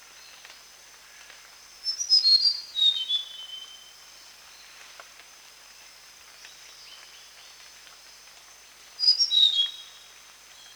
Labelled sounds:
Bornean Blue Flycatcher (Cyornis superbus)
- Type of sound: song